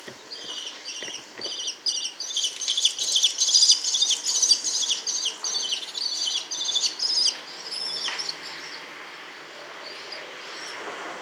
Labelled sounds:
Lesser Kestrel (Falco naumanni)
- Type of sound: begging call, call
- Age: juvenile
- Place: Saint-Pons-de-Mauchiens, Hérault, Occitanie, France
- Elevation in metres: 90
- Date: 2017-07-02 09:00